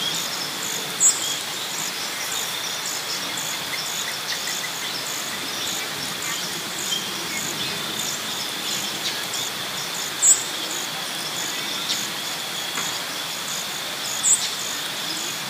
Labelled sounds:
Song Sparrow (Melospiza melodia)
- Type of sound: flight call
- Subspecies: melodia
- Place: Croton Point Park, Croton-on-Hudson, Westchester County, New York, United States
- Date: 2014-10-18 6:47